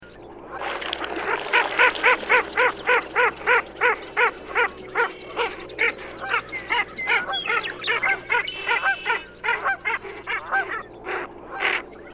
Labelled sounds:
Ring-necked Duck (Aythya collaris)
- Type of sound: call
- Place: CR 80 near Hayden, Routt Co., Colorado, United States
- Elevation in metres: 2150
- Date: 2012-05-11 08:00
- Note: calls from a pair of birds flushing